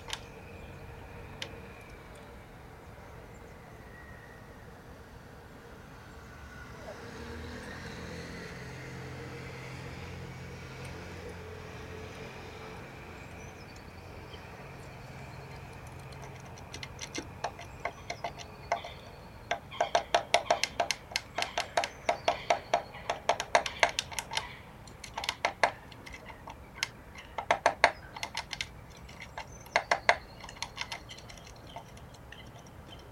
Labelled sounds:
Eurasian Blue Tit (Cyanistes caeruleus)
- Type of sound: Tapping
- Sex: male
- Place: Zuidoost Singelsgracht e.o., Den Haag, ZH, Netherlands
- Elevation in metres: 0
- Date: 2015-03-15 12:00
- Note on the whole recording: Knocking and scratching(?) in nesting box. According to Birds of the Western Palearctic, male may tap at walls of hole when female in sight, but this one most of the time seems to be alone when doing this. This is going on for some six weeks now, many times a day, for long periods of time. I did'n take a look yet to see if there is any damage (or improvement). Recording distance first part 20 cm, second part 1.5 m